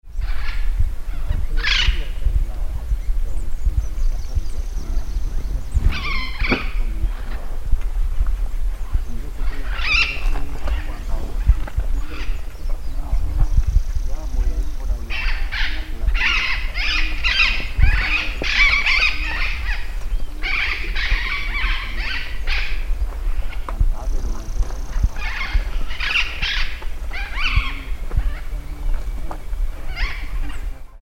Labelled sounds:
Yellow-eared Parrot (Ognorhynchus icterotis)
- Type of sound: call
- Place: Jardin, Antioquia, Colombia
- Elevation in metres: 3000
- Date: 2010-01-29 9:45